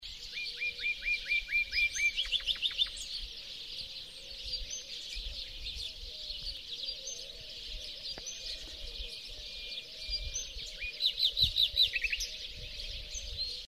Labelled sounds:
Common Nightingale (Luscinia megarhynchos)
- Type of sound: song
- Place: Azanuy, Spain
- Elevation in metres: 436
- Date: 2011-05-03 07:00